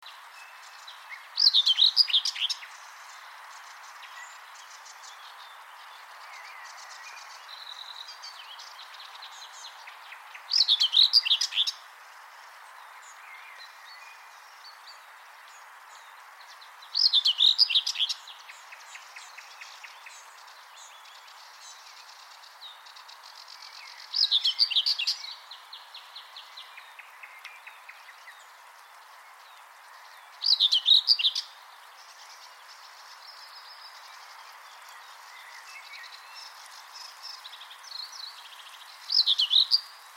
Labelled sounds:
Common Whitethroat (Curruca communis)
- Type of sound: song
- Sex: male
- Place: Laajalahti, Espoo, Uusimaa, Finland
- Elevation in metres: 10
- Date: 2015-05-24 10:35
- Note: Singing male in small bush